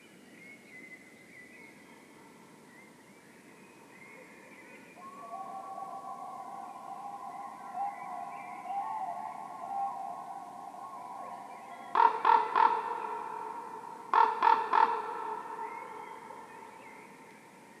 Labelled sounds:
Northern Raven (Corvus corax)